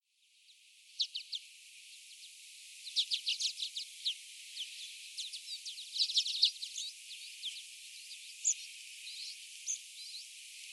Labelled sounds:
Twite (Linaria flavirostris)
- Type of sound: call, flight call
- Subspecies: brevirostris
- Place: Mtskheta-Mtianeti, Georgia
- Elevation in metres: 2400
- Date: 2016-05-04 09:45
- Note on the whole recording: Filtering of background noise. Habitat: mountain area, snow